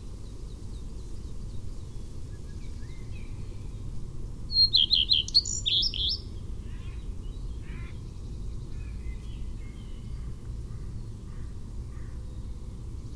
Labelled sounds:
Common Redstart (Phoenicurus phoenicurus)